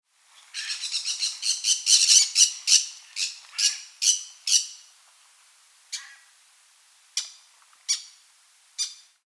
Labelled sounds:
Green-cheeked Parakeet (Pyrrhura molinae)
- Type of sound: call
- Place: Acambuco, Tartagal, Salta, Argentina
- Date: 2005-03-23